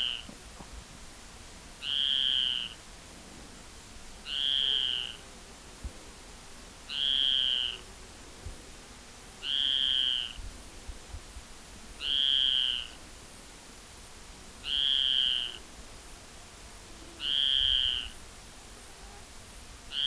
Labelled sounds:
Ocellated Crake (Micropygia schomburgkii)
- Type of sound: call